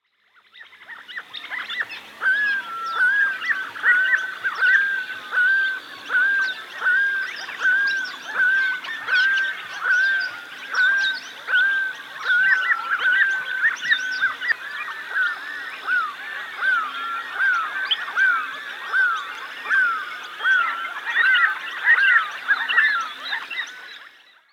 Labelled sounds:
Grey-crowned Babbler (Pomatostomus temporalis)
- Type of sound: song
- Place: Nyngan, New South Wales, Australia
- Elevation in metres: 180
- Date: 2015-10-12 10:00